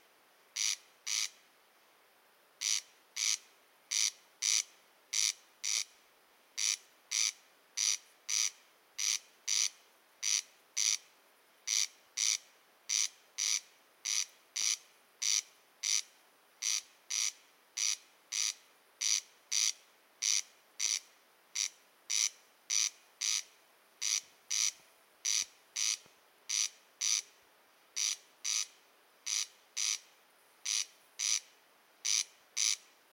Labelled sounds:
Corn Crake (Crex crex)
- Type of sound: song
- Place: Gmina Jejkowice (near Jejkowice), rybnicki, Śląskie, Poland
- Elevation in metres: 240
- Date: 2021-06-23 03:00